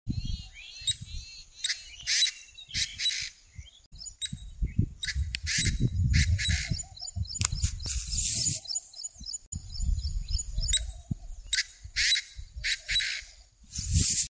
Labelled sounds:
Painted Francolin (Francolinus pictus)
- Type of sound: call
- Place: Bhandara, Bhandara, Maharashtra, India
- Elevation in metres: 260
- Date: 2016-08-31 08:00
- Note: while bird-watching i heard a very loud voice of a bird call. the was coming from about 100-150 feet. i moved to the direction of the sound but i have not seen any bird, the voice was coming from a tree. I recorded the voice of bird with the help of my mobile. The bird identified as "Painted Francolin" (ID confirmed by Mr. Nitin marathe Sir from this audio)